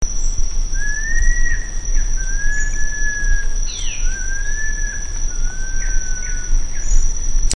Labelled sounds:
Eastern Striolated Puffbird (Nystalus striolatus)
- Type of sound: song
- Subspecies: torridus
- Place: Mata Agua Fria, Pres. Kennedy, Tocantins, Brazil
- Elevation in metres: 270
- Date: 2010-01-19
- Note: More details this record coming soon in article submetted